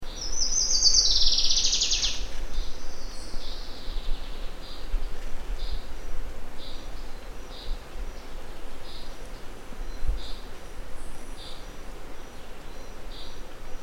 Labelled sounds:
Adelaide's Warbler (Setophaga adelaidae)
- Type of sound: song
- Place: Cambalache State Forest, Puerto Rico
- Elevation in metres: 30
- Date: 2014-03-03 10:28
- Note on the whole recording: Bird located up a hillside from trail, through dense under- and midstory. 5 strophes. Habitat is tropical moist forest